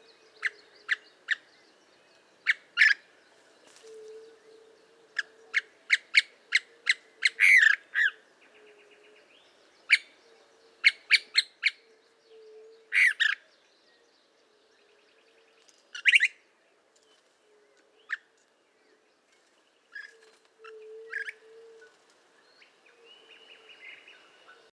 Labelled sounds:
Brown-crested Flycatcher (Myiarchus tyrannulus)